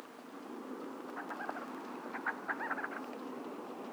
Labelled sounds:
Crowned Sandgrouse (Pterocles coronatus)
- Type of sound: call
- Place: Bou Moussi, Tata Province, Souss-Massa, Morocco
- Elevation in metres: 500
- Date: 2024-03-06 11:00
- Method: in the hand